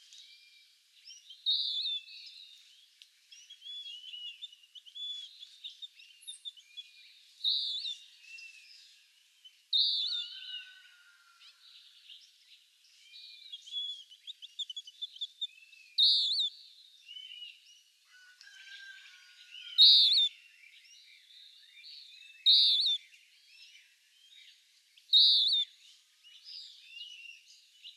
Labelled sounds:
Western Wood Pewee (Contopus sordidulus)